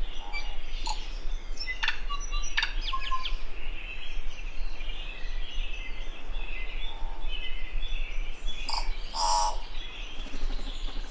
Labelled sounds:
Tui (Prosthemadera novaeseelandiae)
- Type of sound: song